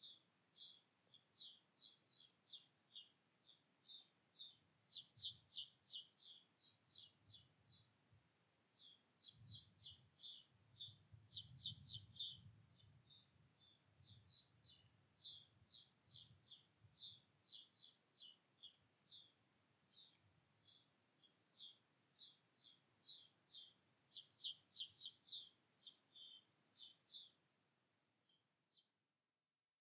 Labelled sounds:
Grey-crowned Rosy Finch (Leucosticte tephrocotis)
- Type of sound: call